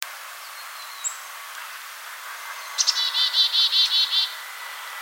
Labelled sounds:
Black-capped Chickadee (Poecile atricapillus)
- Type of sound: call
- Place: Kelley Point Park, North Portland, Multnomah County, Oregon, United States
- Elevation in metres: 10
- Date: 2020-03-19 12:52